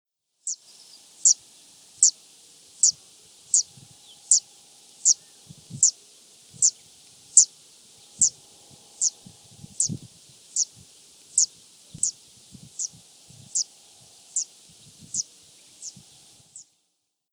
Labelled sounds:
Zitting Cisticola (Cisticola juncidis)
- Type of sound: song
- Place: Valle de Lecrín (near Padul), Granada, Andalucía, Spain
- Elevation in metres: 750
- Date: 2012-06-06 11:00
- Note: - denoised in audacity - habitat: humidal, wetland - recorded on iPhone 4 internal mic